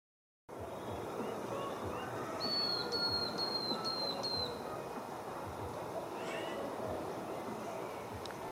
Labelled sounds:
Northern Beardless Tyrannulet (Camptostoma imberbe)
- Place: Yelapa, Cabo Corrientes, Jalisco, Mexico
- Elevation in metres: 20
- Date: 2021-04-17 09:30